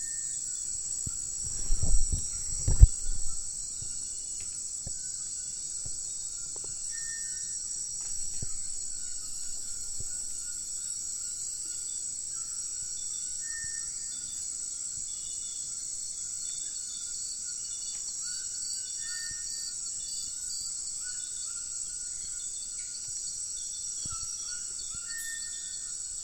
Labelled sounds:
Cinereous Tinamou (Crypturellus cinereus)
- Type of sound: song